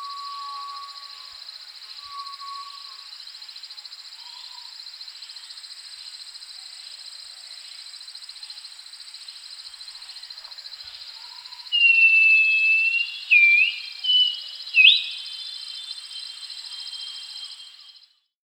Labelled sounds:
Brown-winged Schiffornis (Schiffornis turdina)
- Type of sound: song